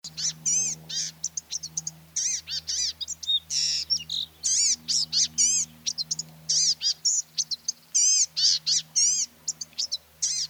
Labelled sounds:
Blue-grey Gnatcatcher (Polioptila caerulea)
- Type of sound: song
- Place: Joshua Tree forest near Cold Creek, Clark County, Nevada, United States
- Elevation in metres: 1700
- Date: 2019-05-12 16:00